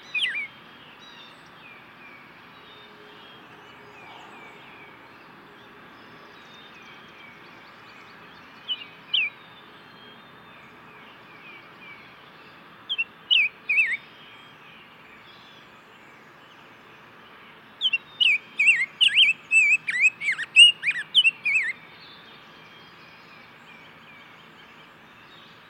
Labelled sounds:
Rose-breasted Grosbeak (Pheucticus ludovicianus)
- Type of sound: song